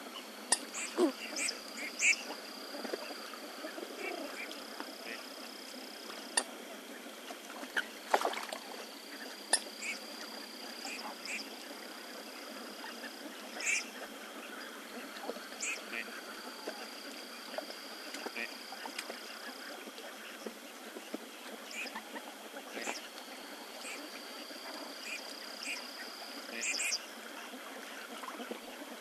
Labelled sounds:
Red-crested Pochard (Netta rufina)
- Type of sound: call
- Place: La Puebla del Río, Sevilla, Andalucía, Spain
- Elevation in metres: 20
- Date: 2016-02-11 22:00
- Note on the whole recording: Recorded in a large and shallow lake with plenty of shore vegetation. In order not to confuse the sounds, the first deep call at 0:00.9 belong to Fulica cristata. The repeated high pitch calls do belong to the red crested pochard